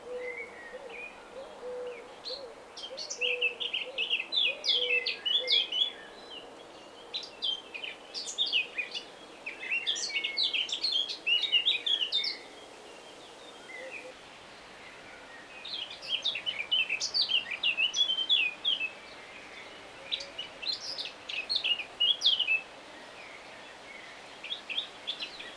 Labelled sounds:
Eurasian Blackcap (Sylvia atricapilla)
- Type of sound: song